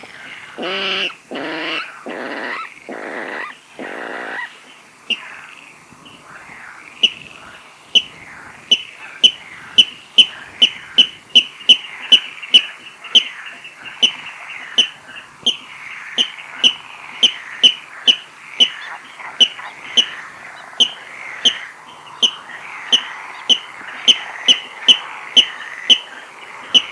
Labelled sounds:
Water Rail (Rallus aquaticus)
- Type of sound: song
- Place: Saint-Nazaire-de-Pézan, Hérault, Occitanie, France
- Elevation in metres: 0
- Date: 2017-05-03 22:00